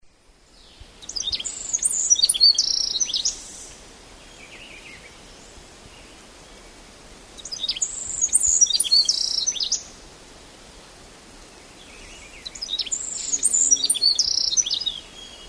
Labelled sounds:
Rufous-browed Wren (Troglodytes rufociliatus)
- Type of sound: song
- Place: Reserva Serranía Dipilto–Jalapa, Nicaragua
- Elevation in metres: 1590
- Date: 2011-05-17 10:21